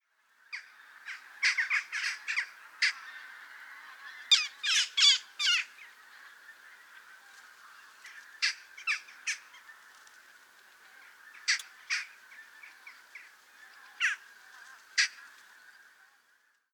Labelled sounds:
Western Jackdaw (Coloeus monedula)
- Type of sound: song
- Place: Eidsbotn, Levanger, Nord-Trøndelag, Norway
- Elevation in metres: 0
- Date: 2016-04-10 06:00